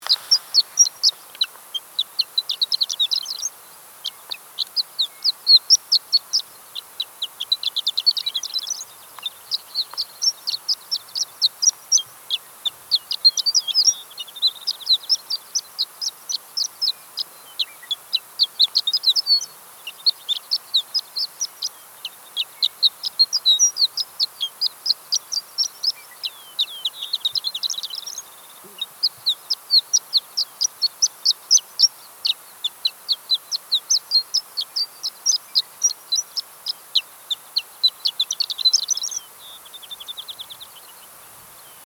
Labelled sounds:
Horned Lark (Eremophila alpestris)
- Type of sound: dawn song, song
- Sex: male
- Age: adult
- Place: Owyhee Grasslands, Elko County, Nevada, United States
- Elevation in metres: 1800
- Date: 2021-06-25 05:00
- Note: About 25m away in grassland dominated by bunch grasses with sparse shrub component